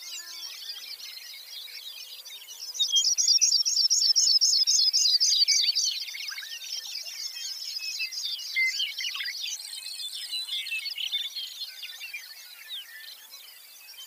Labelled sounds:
Sprague's Pipit (Anthus spragueii)
- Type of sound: flight song